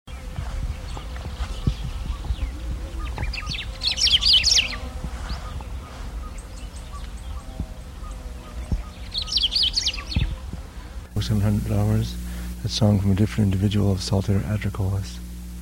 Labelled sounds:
Black-throated Saltator (Saltatricula atricollis)
- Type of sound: song
- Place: Agua Fria Road, Chapada dos Guimaraes, MT, Brazil
- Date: 2002-06-09 7:00